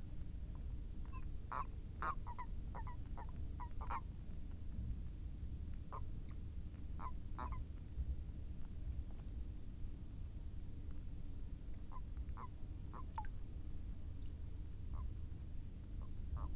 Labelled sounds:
Common Toad (Bufo bufo)
- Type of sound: advertisement call